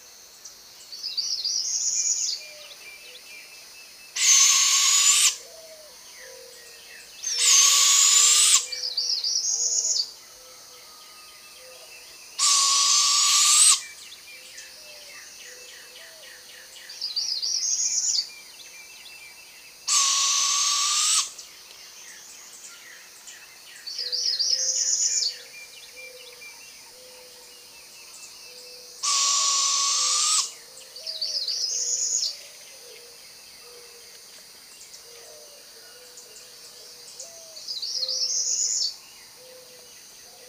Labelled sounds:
Barred Owl (Strix varia)
- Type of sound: begging call